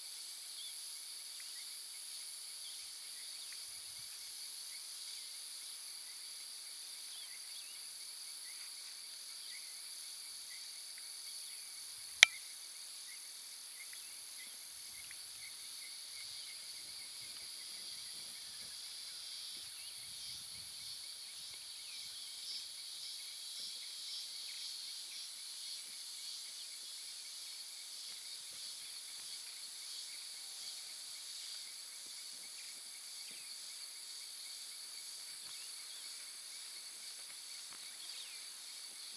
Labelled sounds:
Small-billed Tinamou (Crypturellus parvirostris)
- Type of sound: subsong